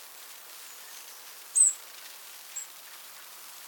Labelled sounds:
Great Tit (Parus major)
- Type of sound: alarm call
- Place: Arnhem, Arnhem, Gelderland, Netherlands
- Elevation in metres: 10
- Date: 2019-09-21 07:13